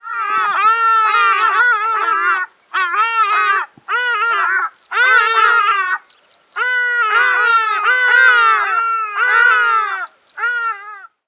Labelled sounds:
Hadada Ibis (Bostrychia hagedash)
- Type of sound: call
- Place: Klerksdorp, Southern DC, North West, South Africa
- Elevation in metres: 1500
- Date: 2019-07-06 09:00
- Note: Birds calling in flight. Noise reduced